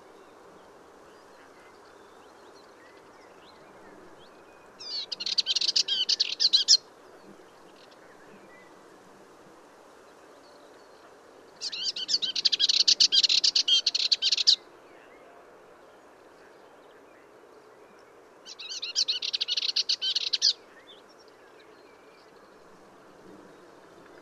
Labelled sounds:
Sardinian Warbler (Curruca melanocephala)
- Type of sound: song